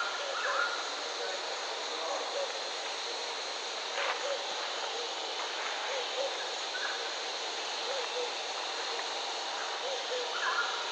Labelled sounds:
Green-headed Oriole (Oriolus chlorocephalus)
- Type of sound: song